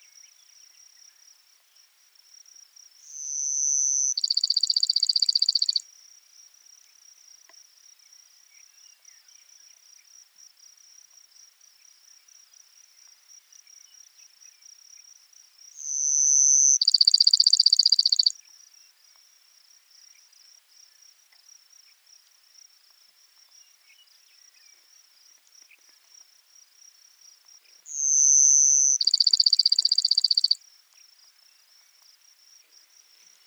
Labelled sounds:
Brewer's Sparrow (Spizella breweri)
- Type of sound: song